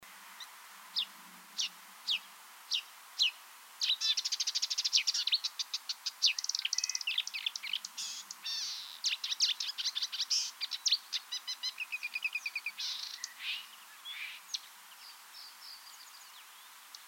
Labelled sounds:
Marsh Warbler (Acrocephalus palustris)
- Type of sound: song
- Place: Meadow Nannhofen, Oberbayern, Bayern, Germany
- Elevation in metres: 550
- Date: 2017-05-22 07:00